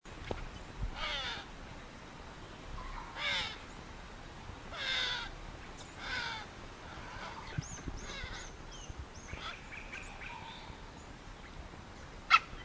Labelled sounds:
Russet-backed Oropendola (Psarocolius angustifrons)
- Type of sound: call
- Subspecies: oleagineus
- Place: Rancho Grande, Parque Nacional Henri Pittier, Aragua, Venezuela
- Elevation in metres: 1100
- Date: 2004-03-01 06:30